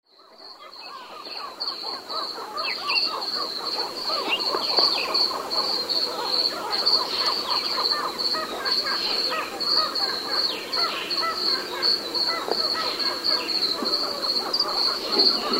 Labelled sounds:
Arabian Partridge (Alectoris melanocephala)
- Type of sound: call, song
- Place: Ayn Hamran, Dhofar, Oman
- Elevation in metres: 90
- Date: 2014-01-07 05:34
- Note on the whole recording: Arabian Partridges singing from a mountain slope at dawn. Quite a lot of background noise and sounds including a lone feral cat, yet I thought I share the recording for its atmosphere. Warm and windstill, no clouds. Recording Equipment: Telinga Pro 7 Stereo Dat Mic, Sounddevices 702